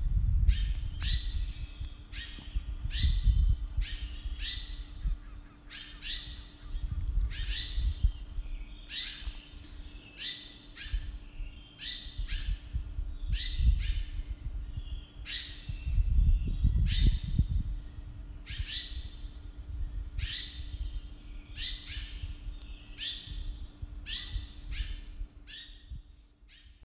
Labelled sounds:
Austral Thrush (Turdus falcklandii)